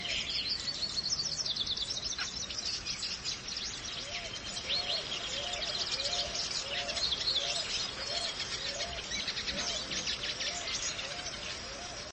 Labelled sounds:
Hooded Siskin (Spinus magellanicus)
- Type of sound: song
- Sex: female, male
- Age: adult
- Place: Rincón de las Mercedes, Santo Tomé Department, Corrientes, Argentina
- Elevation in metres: 90
- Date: 2000-10-24 10:30
- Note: Singing group found in a small pine plantation. Judging by date and behavior they were nesting